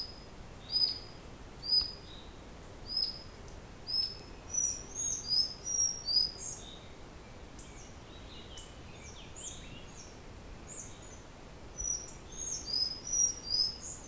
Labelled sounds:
Collared Flycatcher (Ficedula albicollis)
- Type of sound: song